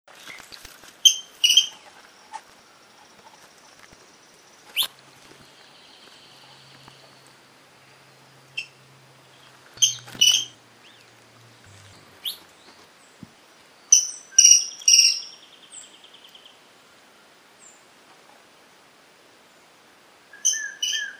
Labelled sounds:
Drab-breasted Bamboo Tyrant (Hemitriccus diops)
- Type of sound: song
- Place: PE Intervales, Ribeirao Grande, São Paulo, Brazil
- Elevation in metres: 950
- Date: 2018-09-13 11:14